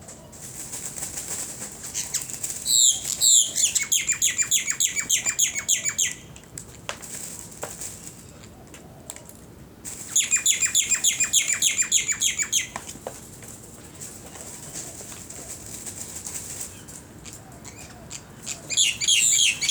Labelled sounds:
Australian White Ibis (Threskiornis molucca)
- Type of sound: call